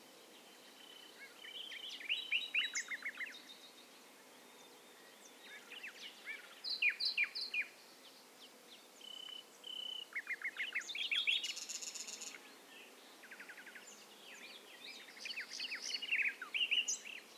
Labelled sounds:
Common Nightingale (Luscinia megarhynchos)
- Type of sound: song